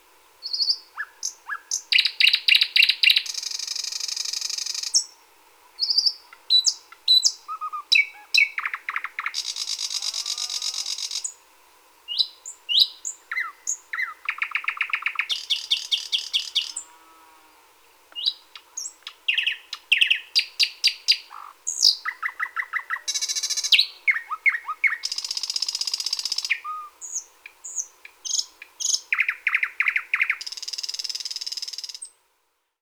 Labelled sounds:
Thrush Nightingale (Luscinia luscinia)